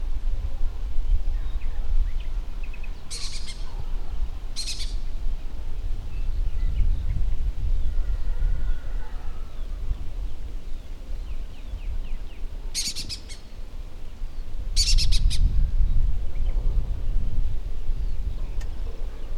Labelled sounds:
Lesser Kestrel (Falco naumanni)
- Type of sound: call
- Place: Crociletto Soragna Parma Italy, Italy
- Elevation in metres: 25
- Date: 2011-05-01 09:00
- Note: 2nd year male